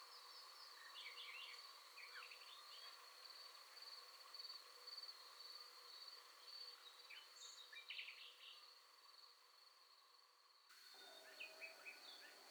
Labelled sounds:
Common Nightingale (Luscinia megarhynchos)